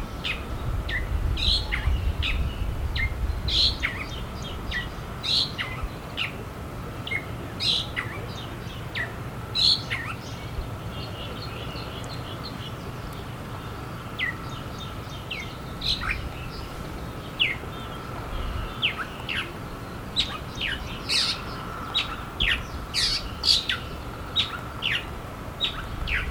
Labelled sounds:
San Cristobal Mockingbird (Mimus melanotis)
- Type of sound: song